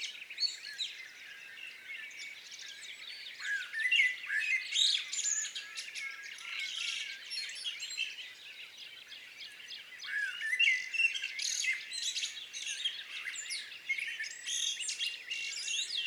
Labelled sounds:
Common Blackbird (Turdus merula)
- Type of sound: song